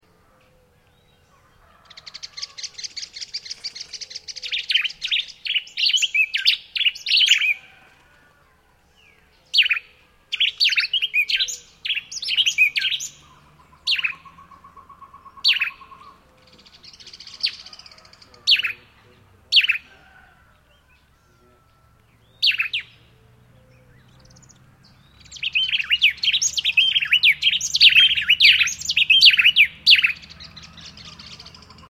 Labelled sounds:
Superciliated Wren (Cantorchilus superciliaris)
- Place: Bosque de Pómac, north of Chiclayo, Lambayeque, Peru
- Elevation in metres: 000000
- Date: 2008-06-28 08:00